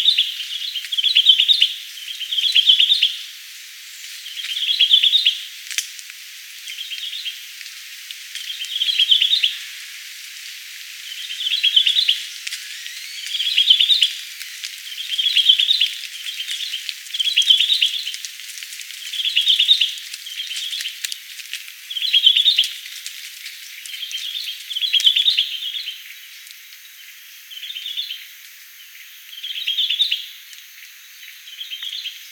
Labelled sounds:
Dapple-throat (Arcanator orostruthus)
- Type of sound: call